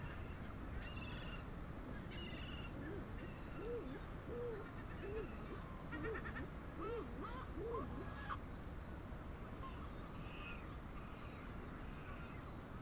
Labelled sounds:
Stock Dove (Columba oenas)
- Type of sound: call
- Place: Copeland Islands, County Down, Northern Ireland, United Kingdom
- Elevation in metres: 10
- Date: 2014-08-08 08:00
- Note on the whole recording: Across Ireland, Stock Doves have become very thin on the ground since agricultural methods changed during, especially, the 1980s. The switch from spring-sown crops to autumn planting effectively removed a whole community of seeding weeds that were part of the bird's diet. Throw in general intensification, the use of herbicides and the usual arsenal of 'Silent Spring' chemicals and it is no surprise that many bird populations are rapidly disappearing across Irish farmland. Stock Doves colonised Ireland from Britain. Occasionally some were noted in winter (the first in 1875) but by the early twentieth century breeding was occurring in many counties, except the far west. In the new millennium one of the few reliable places to see the species is on the Copeland Islands off the coast of County Down. Here farming is either not practised or consists of sheep grazing. The land is not subject to any input of chemicals, nor is it ploughed. Unfortunately, the largest island is used as a Pheasant shoot and perhaps some Stock Doves are also killed. In any event, all the Stock Doves are extremely wary. They nest in burrows, mainly rabbit burrows. The bird in this recording was not seen. I heard it calling (the call is also what passes for song) when I was inside a tent. I suspect it was perching in low bushes and was returning to either exchange incubation with its mate or, possibly, to feed its own young. All this is speculation, of course. The same bird was doing the same thing when I camped in precisely the same spot a week ago. During its calling session - the bird was in the vicinity for up to an hour at a time - the gaps between each burst of calls averaged from 20 seconds to a minute or so. I have edited the gaps. Each burst of calling was fascinating. The bird took two, maybe three notes, to 'get going'. These preliminary notes were close to just one syllable. The first proper note always has two (albeit subtle) syllables. Complete bursts contained from 6 to 11 double-notes. Although difficult to hear the minor distinctions, as the phrases were uttered, the middle and later double-notes were just a bit more disyllabic. In fact, the final one or two notes (sometimes only the terminal note) tended to revert to being less clearly disyllabic. The wing-whirr (that is, the flap of wing-beats) was softer than in Rock Dove and can be heard at 0:14. Other birds that feature are, in chronological order, Lesser Black-backed Gull (L. f. graelsii), Wren (juvenile), Water Rail, briefly at 0:10 and (overlapping beginning of Stock Dove call) at 1:17, Pheasant, Curlew and Jackdaw. A few deep coo notes were also given (this seems to be the only other sound in the bird's vocabulary) but were too quiet to be easily discerned. Rate the quality of this recording (A is best, E worst): • A • B • C • D • E